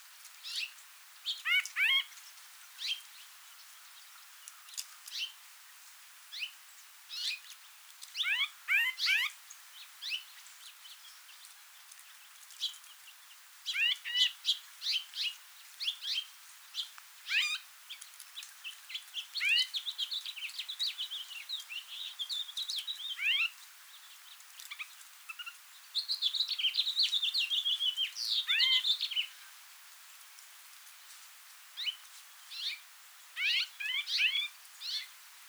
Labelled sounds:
White-breasted Nuthatch (Sitta carolinensis)
- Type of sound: call
- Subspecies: nelsoni
- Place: Main St & Spruce St (near Louisville), Boulder County, Colorado, United States
- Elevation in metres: 1600
- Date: 2015-01-21 00:00